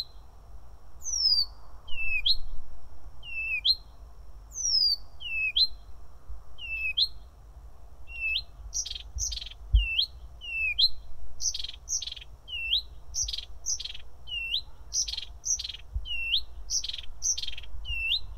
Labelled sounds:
Blyth's Reed Warbler (Acrocephalus dumetorum)